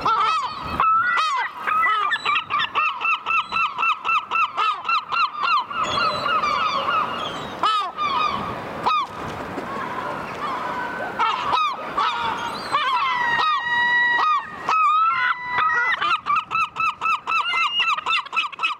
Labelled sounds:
European Herring Gull (Larus argentatus)